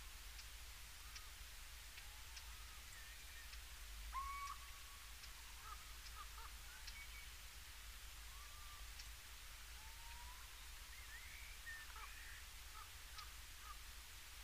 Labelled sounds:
Little Owl (Athene noctua)